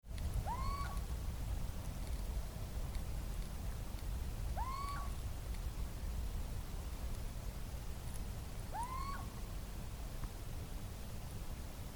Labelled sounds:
Little Owl (Athene noctua)
- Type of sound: song
- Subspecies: vidalii
- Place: Challex, Ain, France
- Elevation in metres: 450
- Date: 2008-02-27